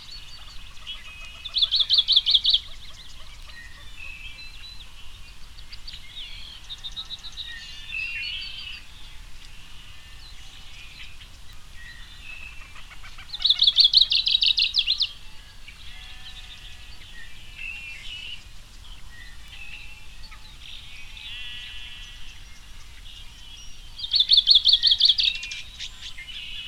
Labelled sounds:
Black-polled Yellowthroat (Geothlypis speciosa)
- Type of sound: song